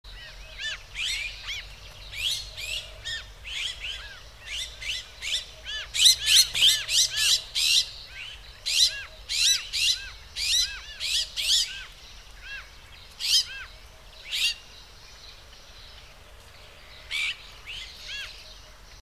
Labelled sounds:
Iberian Magpie (Cyanopica cooki)
- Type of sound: call, flight call
- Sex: female, male
- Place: río parroso, cantillana, sevilla, andalucía, Spain
- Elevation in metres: 20
- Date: 2017-06-04
- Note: secuencias de llamada de una pareja construyendo su nido en un pequeño acebuche. A veces acudían otros miembros que se suponen eran ayudantes de esta pareja. EL hábitat es una arboleda de eucaliptos y acebuches mezclados cerca de un río